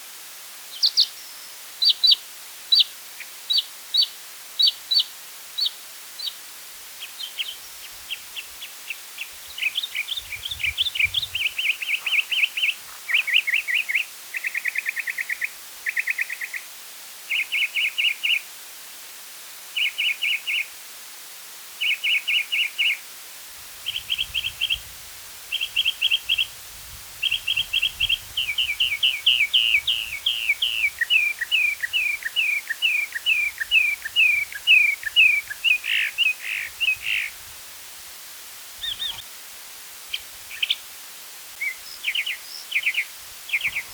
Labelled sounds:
Northern Mockingbird (Mimus polyglottos)
- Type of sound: song